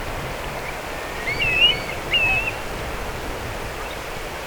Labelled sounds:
Grey Plover (Pluvialis squatarola)
- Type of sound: call
- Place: Nordfriesland (near Vollerwiek), Schleswig-Holstein, Germany
- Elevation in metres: 0
- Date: 2023-08-26 21:00